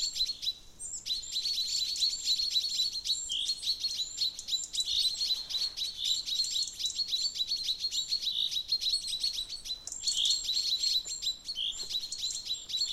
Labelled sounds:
Common Chaffinch (Fringilla coelebs)
- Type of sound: alarm call